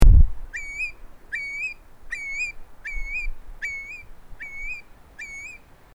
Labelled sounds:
Eurasian Curlew (Numenius arquata)
- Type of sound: call
- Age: adult
- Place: Post Office (near Vidlin), Shetland Islands, Scotland, United Kingdom
- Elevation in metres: 20
- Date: 2020-08-28 10:00
- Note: Calls from bird on grassy knoll